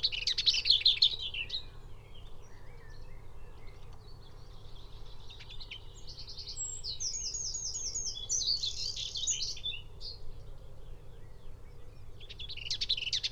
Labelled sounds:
Lesser Whitethroat (Curruca curruca)
- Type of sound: song